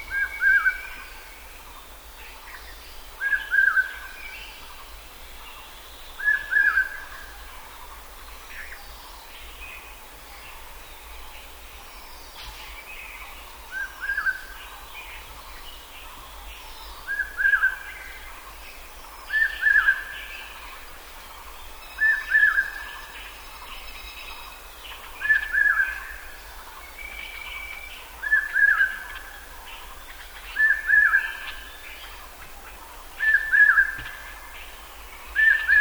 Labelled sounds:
Large Hawk-Cuckoo (Hierococcyx sparverioides)
- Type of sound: song